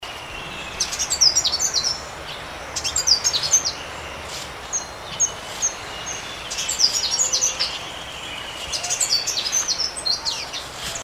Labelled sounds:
Reichenbach's Sunbird (Anabathmis reichenbachii)
- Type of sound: song
- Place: Limbe Botanical Garden, Limbe, Cameroon
- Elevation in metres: 0
- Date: 2012-03-07